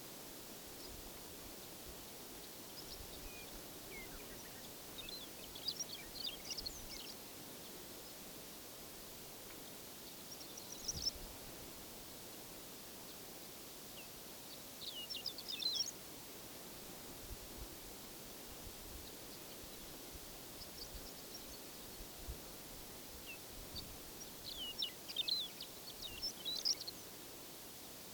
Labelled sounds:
Thick-billed Longspur (Rhynchophanes mccownii)
- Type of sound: song